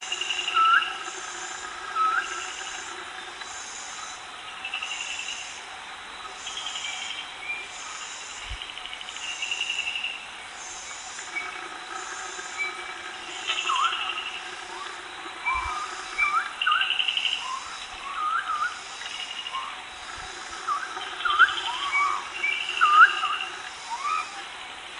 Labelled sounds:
Short-tailed Nighthawk (Lurocalis semitorquatus)
- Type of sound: flight call, song
- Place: Campo Belo do Sul, Santa Catarina, Brazil
- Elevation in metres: 900
- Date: 2012-02-04 19:29